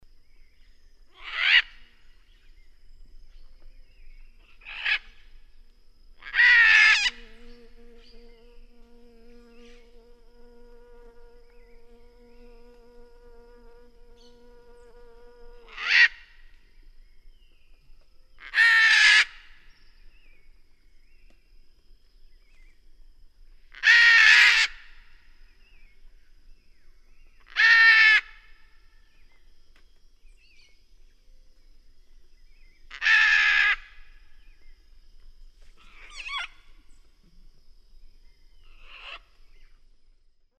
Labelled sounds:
Red-and-green Macaw (Ara chloropterus)
- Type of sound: call
- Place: Serra dos Carajás. Águas Claras, Brazil
- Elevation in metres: 390
- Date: 2005-10-26
- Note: Terra firme forest. Pair at top of very tall emergent